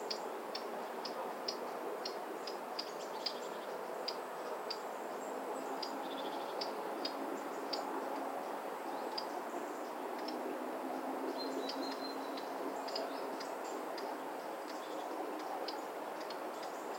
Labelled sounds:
Eurasian Blackcap (Sylvia atricapilla)